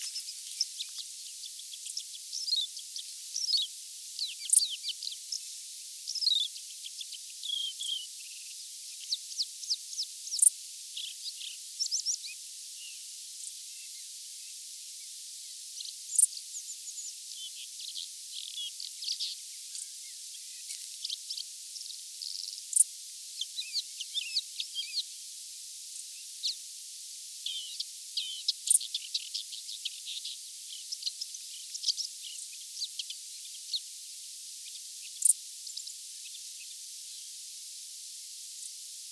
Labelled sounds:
Pholidoptera femorata
- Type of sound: calling song
- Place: Arrondissement de Lodève (near Aumelas), Hérault, Occitanie, France
- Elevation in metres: 240
- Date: 2017-06-10 11:00